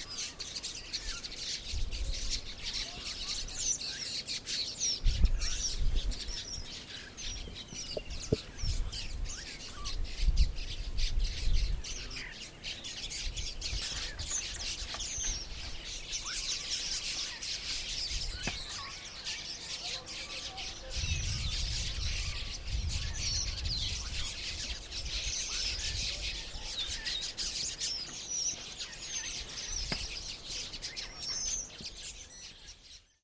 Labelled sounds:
Red-billed Quelea (Quelea quelea)
- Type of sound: call